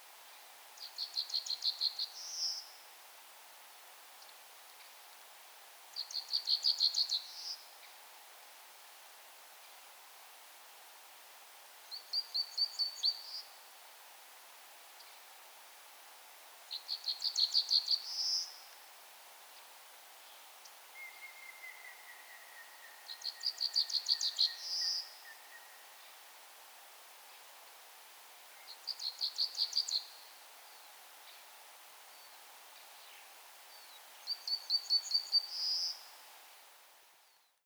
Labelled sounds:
Yellowhammer (Emberiza citrinella)
- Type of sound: song